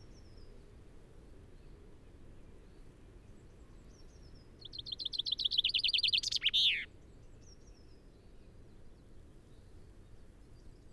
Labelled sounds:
Common Chaffinch (Fringilla coelebs)